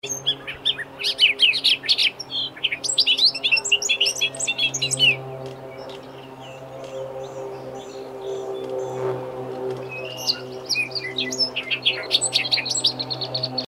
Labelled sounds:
Bobolink (Dolichonyx oryzivorus)
- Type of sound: song
- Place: Standifer Gap Marsh, Chattanooga, Tennessee, United States
- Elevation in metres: 700
- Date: 2012-04-22
- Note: Sorry about the plane, close to the airport